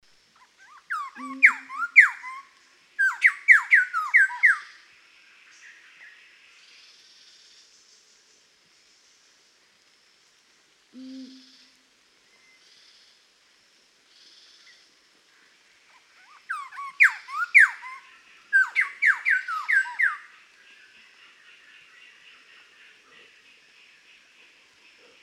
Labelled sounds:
Spotted Thrush-Babbler (Illadopsis turdina)
- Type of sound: song
- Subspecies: upembae
- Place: Kalwelwa (main forst), Northwestern Province, Zambia
- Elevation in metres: 1400
- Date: 2021-12-13